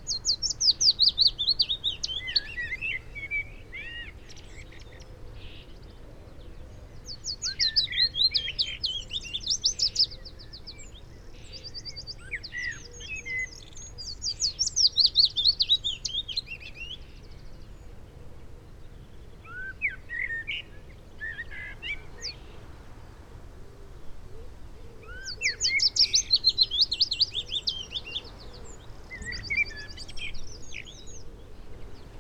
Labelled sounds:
Willow Warbler (Phylloscopus trochilus)
- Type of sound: song